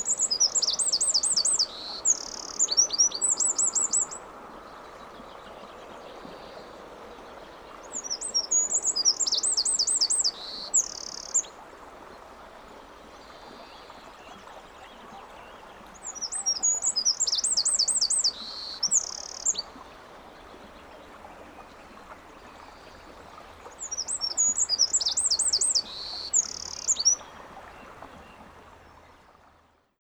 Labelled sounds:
Eurasian Wren (Troglodytes troglodytes)
- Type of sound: song